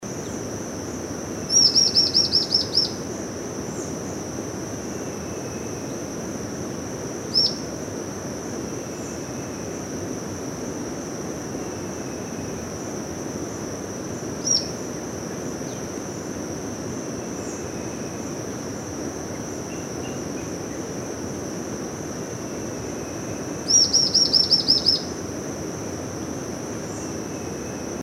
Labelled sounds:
Grey Elaenia (Myiopagis caniceps)
- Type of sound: call, calls, pb
- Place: Argentina Jujuy: PN Calilegua: Arroyo del Medio, Argentina
- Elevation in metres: 600
- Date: 2000-02-16 18:10